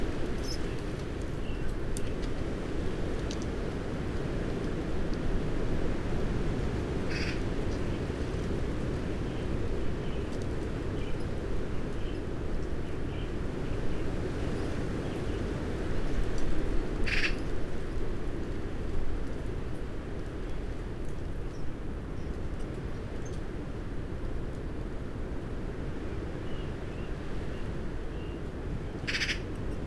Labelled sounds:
Eurasian Magpie (Pica pica)
- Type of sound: call
- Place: Ryedale District (near West Lutton), North Yorkshire, England, United Kingdom
- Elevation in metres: 100
- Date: 2018-02-13 07:26